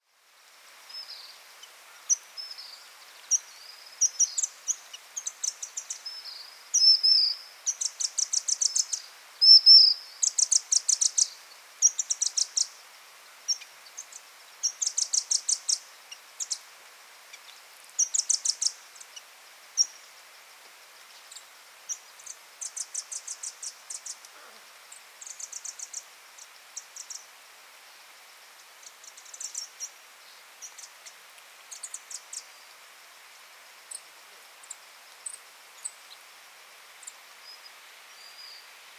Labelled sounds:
Manipur Fulvetta (Fulvetta manipurensis)
- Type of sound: call
- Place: Mayodia Pass, Mishmi Hills, India
- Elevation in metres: 2450
- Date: 2017-03-20 14:30
- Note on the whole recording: These calls were produced by a group of about five birds moving around in the roadside. All calls on the recording belong to this species, except for the descending double whistles (I would appreciate it if someone could tell me which species that is)